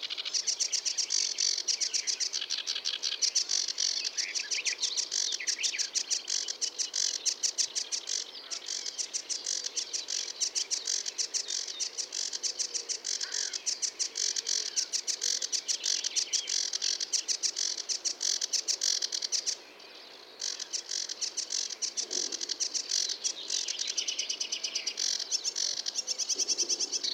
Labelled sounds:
Sedge Warbler (Acrocephalus schoenobaenus)
- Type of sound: song